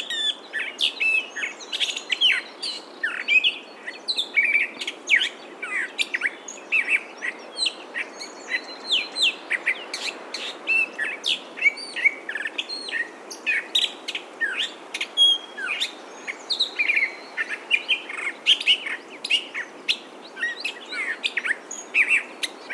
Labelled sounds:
Long-billed Thrasher (Toxostoma longirostre)
- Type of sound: song